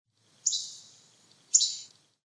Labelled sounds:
Least Flycatcher (Empidonax minimus)
- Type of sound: song
- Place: Rondeau, ON, Canada
- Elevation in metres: 50
- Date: 2008-05-19